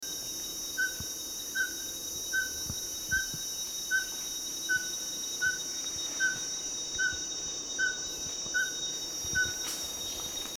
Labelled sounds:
Chestnut Wattle-eye (Platysteira castanea)
- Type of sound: song
- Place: Kakamega National Park, Kakamega, Kenya
- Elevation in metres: 1600
- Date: 2020-02-29 17:00